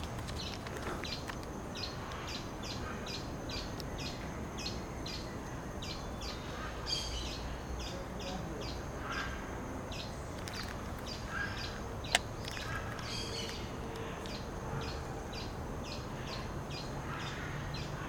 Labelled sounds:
Sooty-fronted Spinetail (Synallaxis frontalis)
- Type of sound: call
- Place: C.R.A.S., Campo Grande, Mato Grosso do Sul, Brazil
- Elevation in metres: 600
- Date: 2017-04-11 11:00
- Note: Recording amplified 2x. Forested parkland at the outskirts of an urban area